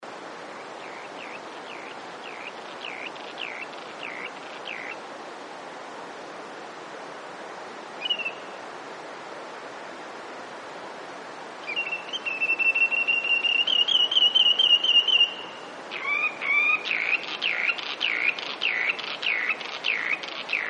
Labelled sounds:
Surfbird (Calidris virgata)
- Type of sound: song
- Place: Fang Mountain, United States
- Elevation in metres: 1523
- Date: 2013-06-28 04:08
- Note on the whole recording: Habitat was a sparsely vegetated rock glacier on the western slope of Fang Mountain. Area was primarily coarse talus with persistent snowfields. Flowing past the area are two powerful, highly-aerated alpine cascades which drain the higher reaches of the mountain